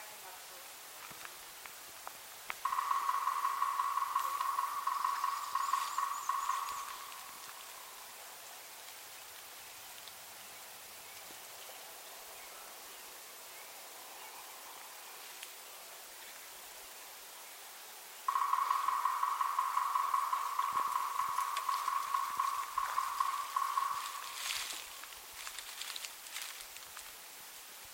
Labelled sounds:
Yellow-bellied Sapsucker (Sphyrapicus varius)
- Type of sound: drumming